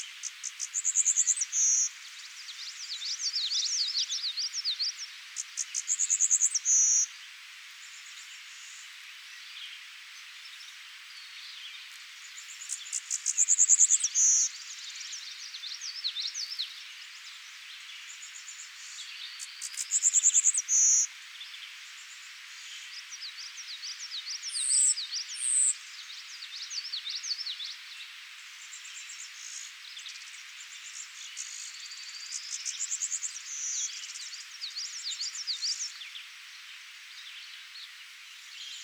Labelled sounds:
Golden-winged Warbler (Vermivora chrysoptera)